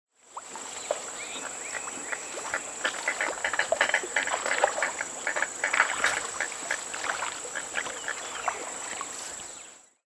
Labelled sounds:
Anhinga (Anhinga anhinga)
- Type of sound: call
- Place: Anhinga Trail, Everglades National Park, Miami-Dade County, Florida, United States
- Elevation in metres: 0
- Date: 2014-05-25 20:01
- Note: random calls from bird on nesting island